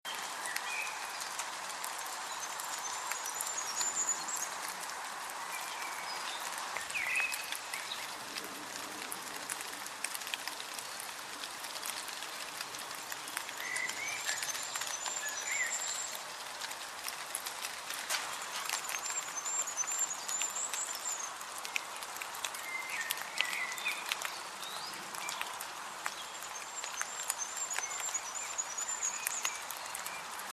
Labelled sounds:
Goldcrest (Regulus regulus)
- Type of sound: song
- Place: Königstuhl Heidelberg, Germany
- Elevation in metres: 550
- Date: 2017-05-01 15:00